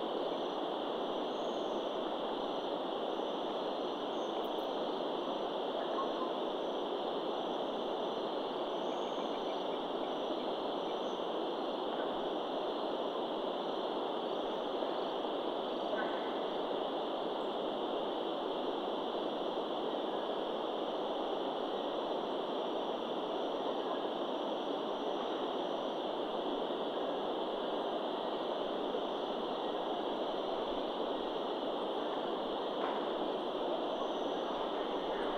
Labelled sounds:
Usambara Eagle-Owl (Bubo vosseleri)
- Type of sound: song